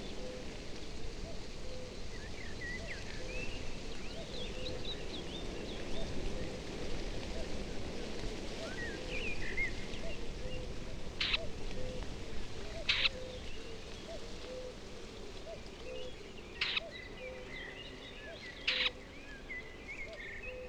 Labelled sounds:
Red-backed Shrike (Lanius collurio)
- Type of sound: song